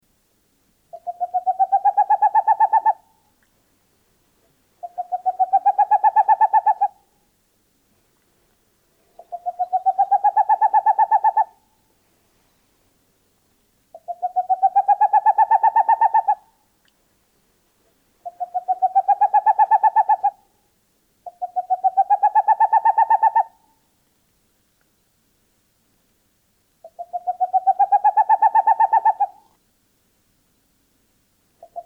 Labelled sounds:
Boreal Owl (Aegolius funereus)
- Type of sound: song
- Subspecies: richardsoni
- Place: Salmo Divide Trail, Colville National Forest, Pend Oreille Co., Washington, United States
- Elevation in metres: 1800
- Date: 2012-09-22 11:00
- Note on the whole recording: response to playback; song from a bird sitting most of the way up a large subalpine fir in dense old-growth spruce-fir forest